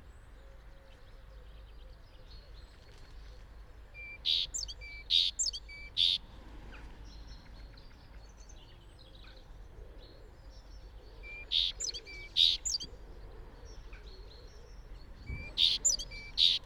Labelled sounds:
Great Tit (Parus major)
- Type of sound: call